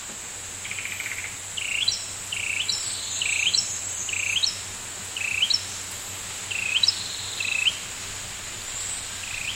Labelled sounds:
Ashy Tailorbird (Orthotomus ruficeps)
- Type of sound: call
- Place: Menanggol tributary, Lower Kinabatangan River, Sabah, Borneo, Malaysia
- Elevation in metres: 10
- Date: 2013-08-21 08:00